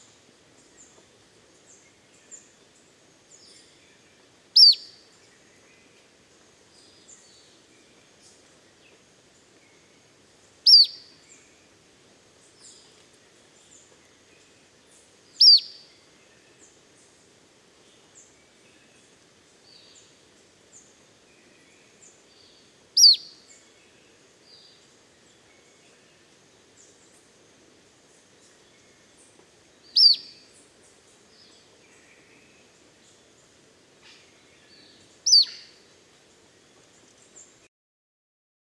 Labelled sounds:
Caribbean Elaenia (Elaenia martinica)
- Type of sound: call